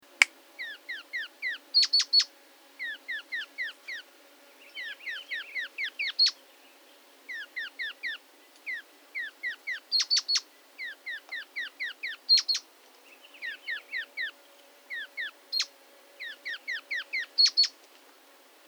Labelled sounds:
Serra Antwren (Formicivora serrana)
- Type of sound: Contact call
- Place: Parna Caparaó, Alto Caparaó, Minas Gerais, Brazil
- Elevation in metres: 1860
- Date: 2017-08-16 10:30